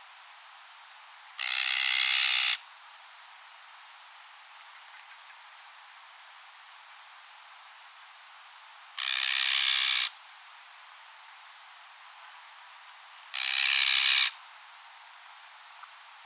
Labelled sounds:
Iberian Magpie (Cyanopica cooki)
- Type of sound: call